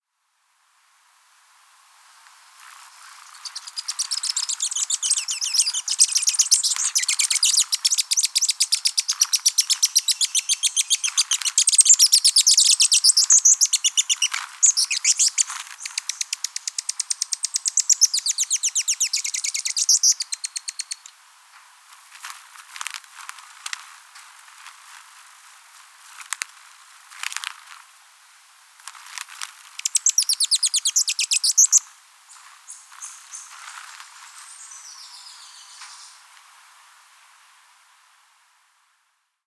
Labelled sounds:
Andean Hillstar (Oreotrochilus estella)
- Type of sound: call, flight call
- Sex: male
- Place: Putre, XV Region, Chile
- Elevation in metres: 3500
- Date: 2019-08-01 06:30
- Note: A pair of male Andean Hillstar fighting a perch